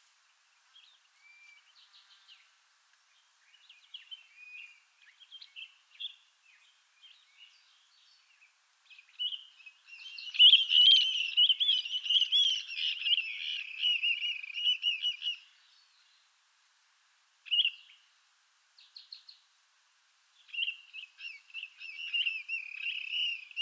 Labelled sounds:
Dusky-capped Flycatcher (Myiarchus tuberculifer)